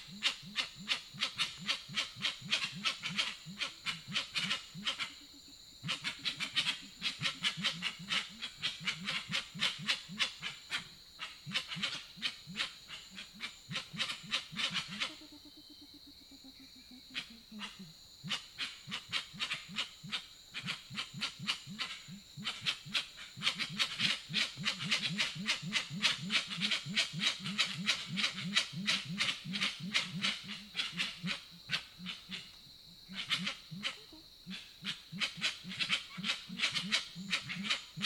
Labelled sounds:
Grey-winged Trumpeter (Psophia crepitans)